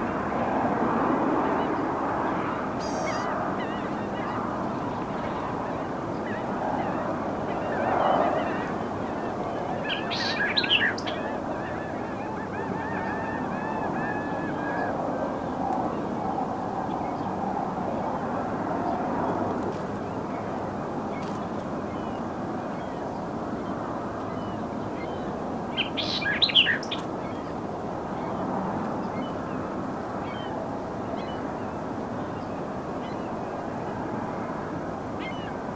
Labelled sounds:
White-eyed Vireo (Vireo griseus)
- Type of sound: song